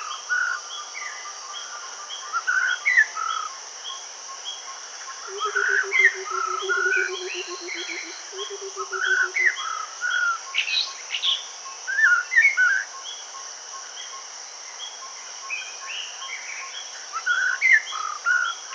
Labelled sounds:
Red-capped Robin-Chat (Cossypha natalensis)
- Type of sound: song